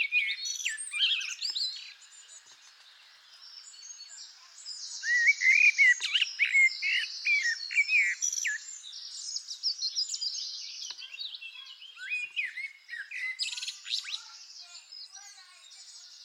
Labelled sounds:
Common Blackbird (Turdus merula)
- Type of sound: song